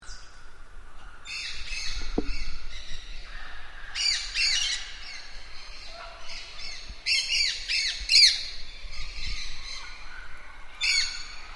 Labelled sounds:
Dusky-headed Parakeet (Aratinga weddellii)
- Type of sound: call
- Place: Estancia Bello Horizonte, 20 km N Puerto Maldonado, Madre de Dios, Peru
- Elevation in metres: 220
- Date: 2011-08-24 07:00
- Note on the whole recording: Overflying flocks, lighting onto nearby trees. Same session as XC123329. Habitat is marshy palm forest